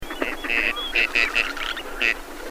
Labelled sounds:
Gadwall (Anas strepera)
- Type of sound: call
- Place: Chaplin Lake, SK, Canada
- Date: 2013-05-26 16:40